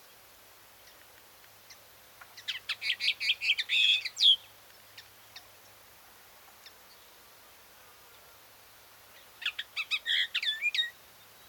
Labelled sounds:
Common Linnet (Linaria cannabina)
- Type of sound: song